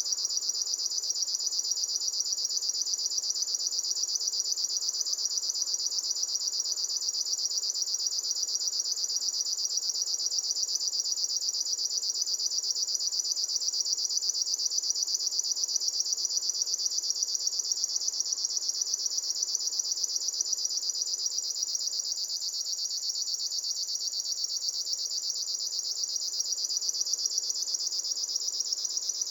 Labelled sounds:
River Warbler (Locustella fluviatilis)
- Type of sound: song